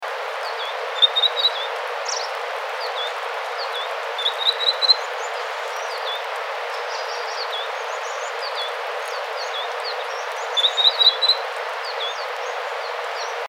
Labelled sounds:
Wallcreeper (Tichodroma muraria)
- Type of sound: call
- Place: c1.7km SE of Rilong, Sichuan, China
- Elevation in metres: 3450
- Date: 2012-06-03 11:00
- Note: Near a nest on a small cliff. Two birds present - the bird singing was flapping one wing slowly whilst doing so. The other bird called very quietly intermittently